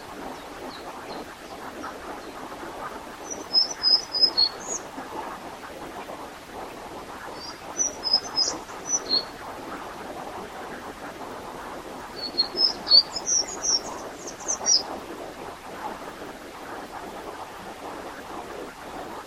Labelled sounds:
Semicollared Flycatcher (Ficedula semitorquata)
- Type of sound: song